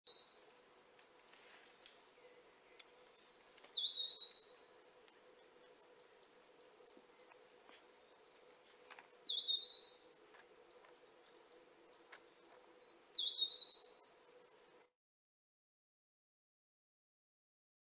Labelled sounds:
Grey-headed Canary-flycatcher (Culicicapa ceylonensis)
- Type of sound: call
- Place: Dadra and Nagar Haveli Wildlife Sanctuary, India
- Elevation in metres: 70
- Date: 2020-12-03 16:30